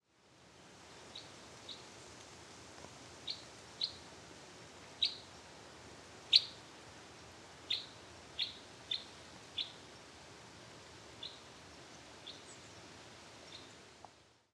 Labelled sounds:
Red Crossbill (Loxia curvirostra)
- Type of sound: flight call
- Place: Kåddis, Umeå, Västerbottens län, Sweden
- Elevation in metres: 60
- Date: 2023-07-13 05:00